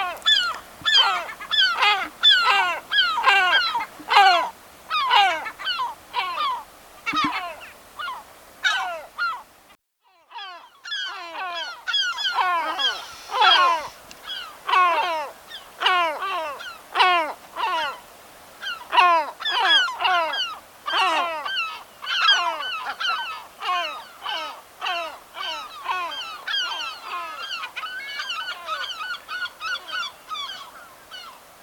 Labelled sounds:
Great Black-backed Gull (Larus marinus)
- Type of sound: call